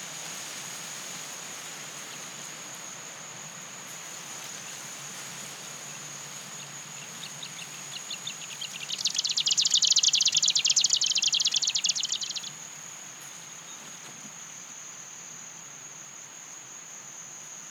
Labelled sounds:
Marsh Grassbird (Helopsaltes pryeri)